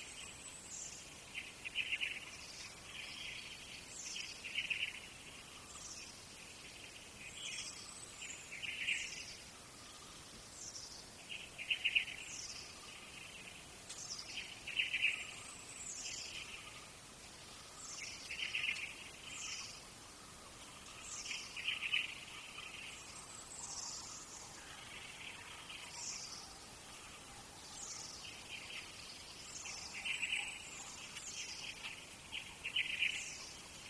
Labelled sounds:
Blyth's Shrike-babbler (Pteruthius aeralatus)